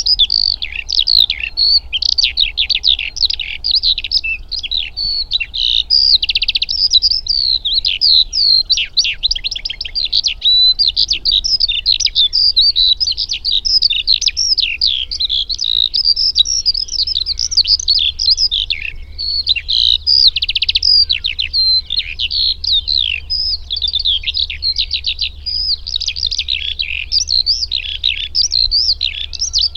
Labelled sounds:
Eurasian Skylark (Alauda arvensis)
- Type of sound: song